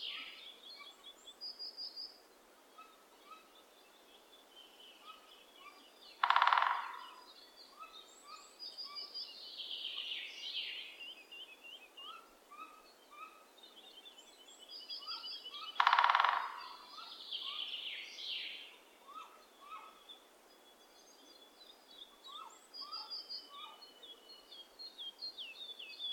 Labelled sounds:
Great Grey Owl (Strix nebulosa)
- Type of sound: begging call, call
- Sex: female, male
- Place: Sobibór Forest, Włodawa, włodawski, lubelskie, Poland
- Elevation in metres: 170
- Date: 2022-04-28 10:30
- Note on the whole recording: pine forest with bogs around, food transferring at 1:02 (male's call lower)